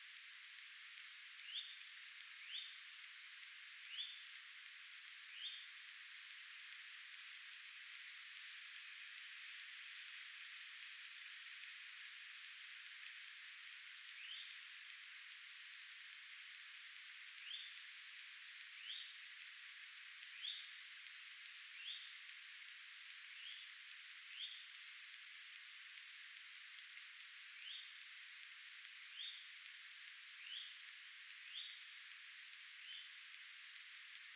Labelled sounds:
Common Chiffchaff (Phylloscopus collybita)
- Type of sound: call